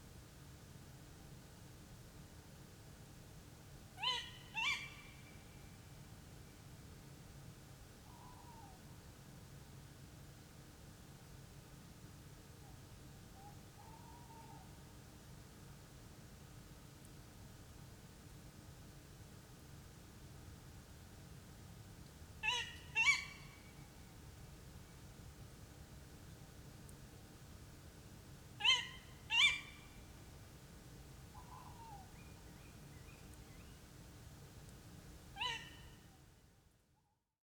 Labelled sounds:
Tawny Owl (Strix aluco)
- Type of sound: call